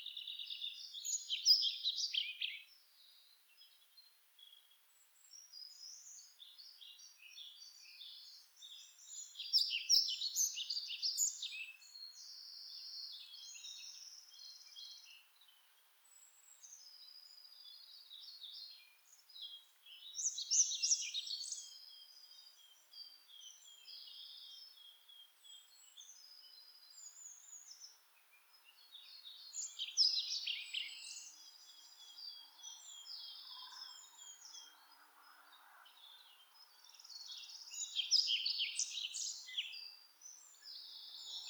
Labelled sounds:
European Pied Flycatcher (Ficedula hypoleuca)
- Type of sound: song